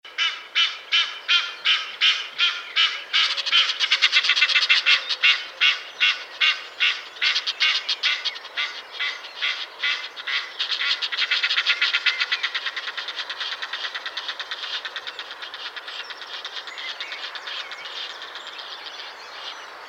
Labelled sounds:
Egyptian Goose (Alopochen aegyptiaca)
- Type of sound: call, flight call
- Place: Geel, Antwerpen, Vlaanderen, Belgium
- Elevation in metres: 20
- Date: 2020-05-03 18:50